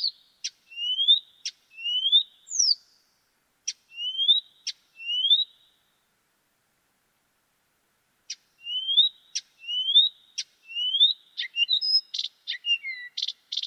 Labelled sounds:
Blyth's Reed Warbler (Acrocephalus dumetorum)
- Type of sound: song